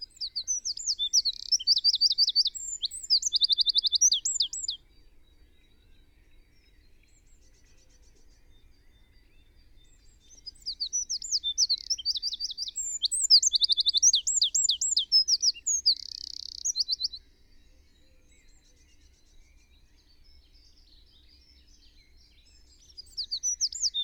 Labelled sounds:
Eurasian Wren (Troglodytes troglodytes)
- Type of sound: song